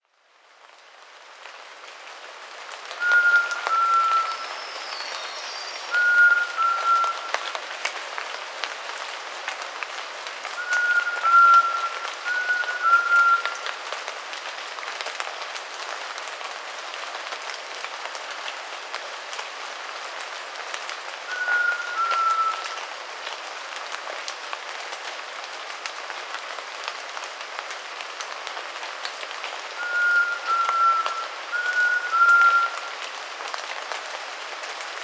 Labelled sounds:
Rufous-throated Partridge (Arborophila rufogularis)
- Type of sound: song
- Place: Ang Ka Summit Trail, Doi Inthanon National Park, Thailand
- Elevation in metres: 2600
- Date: 2014-07-09 15:00